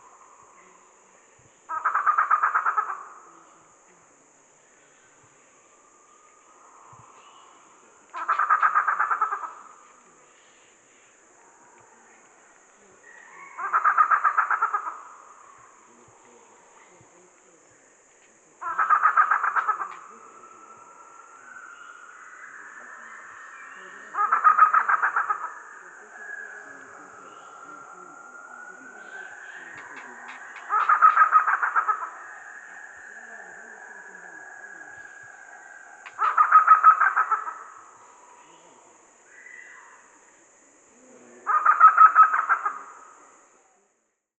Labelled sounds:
Grey Peacock-Pheasant (Polyplectron bicalcaratum)
- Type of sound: song